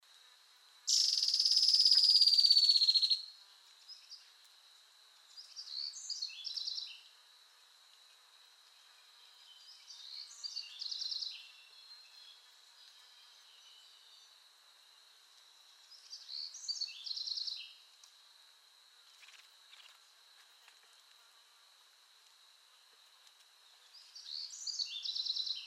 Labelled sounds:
White-striped Woodcreeper (Lepidocolaptes leucogaster)
- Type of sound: song
- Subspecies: umbrosus
- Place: Mesa El Campanero, Yécora, Sonora, Mexico
- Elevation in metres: 2000
- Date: 2018-07-28 08:46